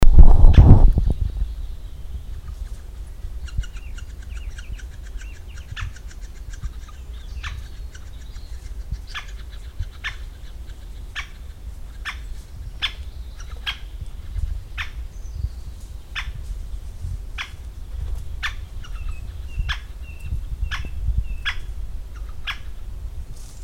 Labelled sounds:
White-backed Woodpecker (Dendrocopos leucotos)
- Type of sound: call
- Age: juvenile
- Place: Leivestad soer, Lindaas, Hordaland, Norway
- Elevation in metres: 40
- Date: 2014-05-20 10:30